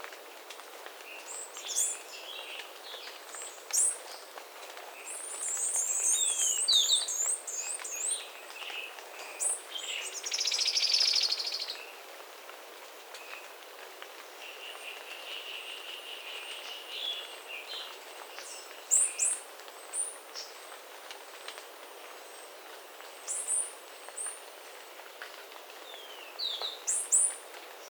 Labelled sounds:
Moustached Brushfinch (Atlapetes albofrenatus)
- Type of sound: call